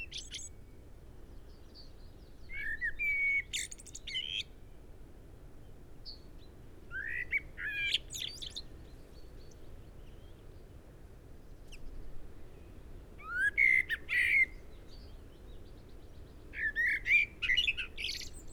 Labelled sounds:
Common Blackbird (Turdus merula)
- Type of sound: song
- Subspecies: merula
- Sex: male
- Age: adult
- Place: Ryedale District (near West Lutton), North Yorkshire, England, United Kingdom
- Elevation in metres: 100
- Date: 2022-04-20 05:51